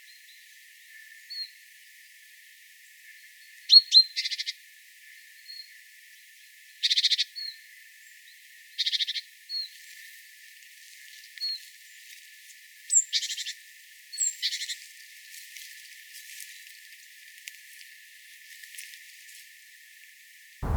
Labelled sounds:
Great Tit (Parus major)
- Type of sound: call